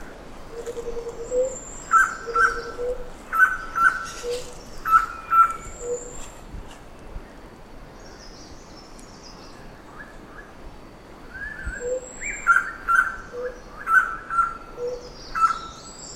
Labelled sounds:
Bare-headed Laughingthrush (Melanocichla calva)
- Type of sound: song
- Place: Mount Kinabalu, Sabah, Borneo, Malaysia
- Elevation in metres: 1600
- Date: 2015-08-26 09:00